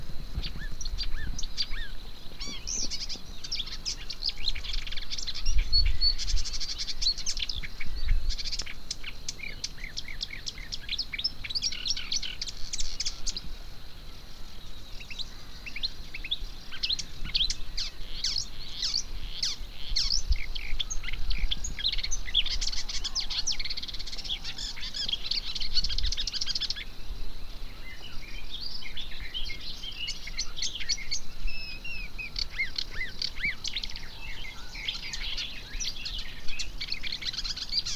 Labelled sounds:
Marsh Warbler (Acrocephalus palustris)
- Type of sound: song
- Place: Uckermark (near Schwedt/Oder), Gryfino County, Brandenburg, Germany
- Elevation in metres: 0
- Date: 2019-05-18 06:30